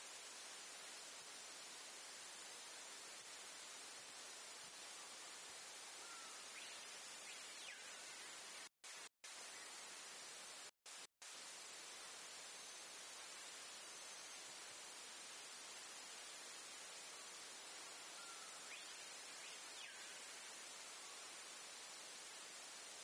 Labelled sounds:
Screaming Piha (Lipaugus vociferans)
- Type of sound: song